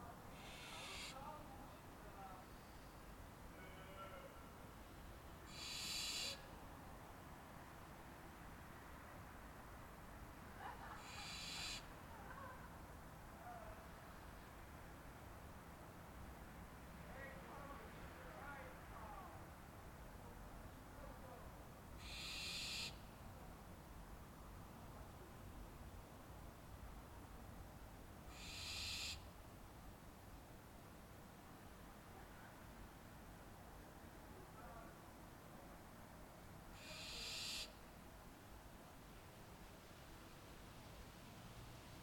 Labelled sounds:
Western Barn Owl (Tyto alba)